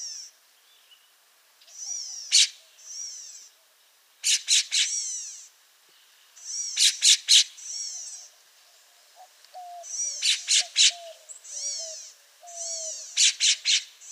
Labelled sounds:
California Scrub Jay (Aphelocoma californica)
- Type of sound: call